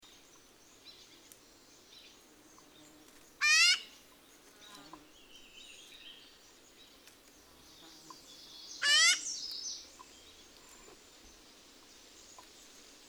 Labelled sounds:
Black-billed Magpie (Pica hudsonia)
- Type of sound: call
- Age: adult, nestling
- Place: 3 km south of Fishing Lake, SK, Canada
- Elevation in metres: 3
- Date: 2013-07-02 12:08
- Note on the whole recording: fledgling being fed by adults near end. Recorded on a Marantz PMD661